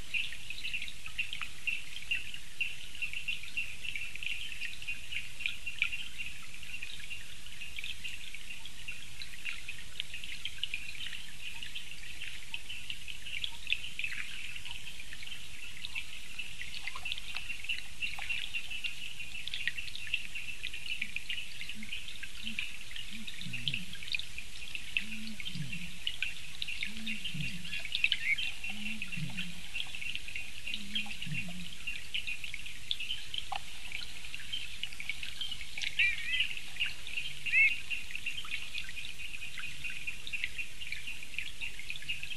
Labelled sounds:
Eurasian Bittern (Botaurus stellaris)